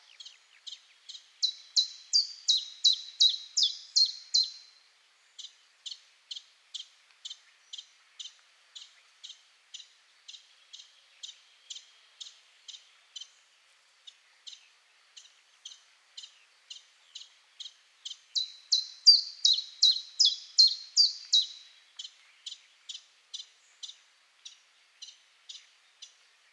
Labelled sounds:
Common Chiffchaff (Phylloscopus collybita)
- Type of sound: song
- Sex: male
- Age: adult
- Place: Juilly, Côte-d'Or, Bourgogne-Franche-Comté, France
- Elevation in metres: 300
- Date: 2023-07-09 07:30
- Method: in the hand